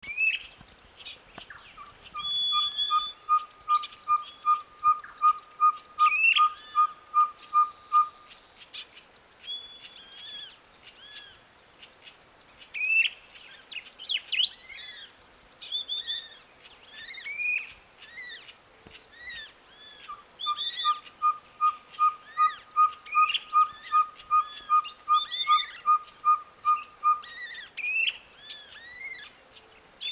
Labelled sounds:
Ferruginous Pygmy Owl (Glaucidium brasilianum)
- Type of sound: call
- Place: La Viña, Salta, Argentina
- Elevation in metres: 950
- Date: 2017-09-18 09:30
- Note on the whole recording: A natural recording of seven episodes of calls while surrounded by several species of small birds. I spotted a Blue-and-yellow Tanager, Masked Gnatcatcher, an unidentified small woodpecker, and two or three other small morning birds calling while the Pygmy-Owl remained at 6 to 7 meters high in a small tree. Located 10 meters from a river flowing east from the nearby large dammed lake south of Salta